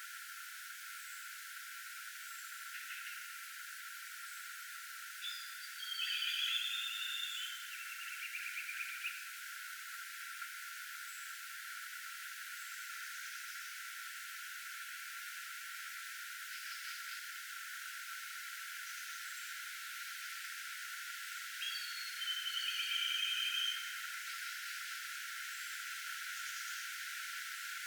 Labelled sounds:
Black Kite (Milvus migrans)
- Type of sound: call